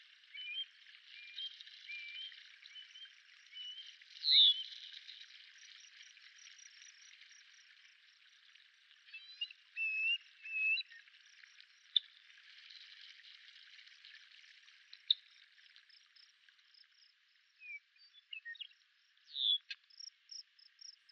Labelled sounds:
Long-billed Curlew (Numenius americanus)
- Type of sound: song